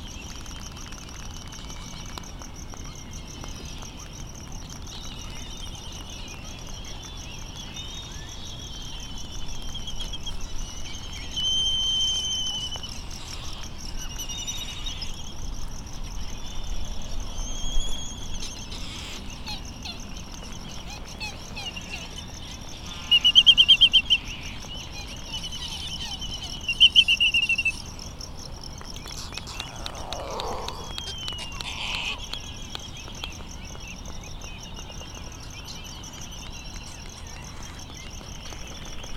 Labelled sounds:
Laysan Albatross (Phoebastria immutabilis)